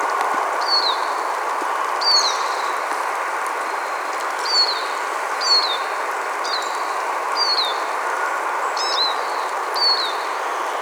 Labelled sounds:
Eurasian Siskin (Spinus spinus)
- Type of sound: call, flight call, song
- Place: Włodawa (near Wlodawa), włodawski, lubelskie, Poland
- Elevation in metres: 170
- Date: 2019-03-20 09:00